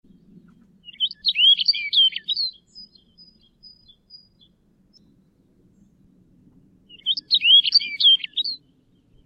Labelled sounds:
Rustic Bunting (Emberiza rustica)
- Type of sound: Song
- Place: Granåsbekken, Norway
- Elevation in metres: 500
- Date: 2011-05-21 05:36